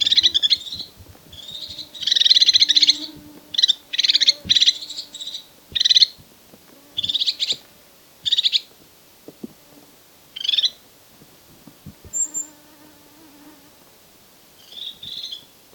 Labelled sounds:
European Crested Tit (Lophophanes cristatus)
- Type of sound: call
- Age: juvenile
- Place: Stensjön Nature Reserve, Bjuråker, Hälsingland, Sweden
- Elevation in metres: 340
- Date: 2019-07-23 08:30
- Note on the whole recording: Small band of crested tits were chatting as they were foraging. High pitched pjii-call at 0:50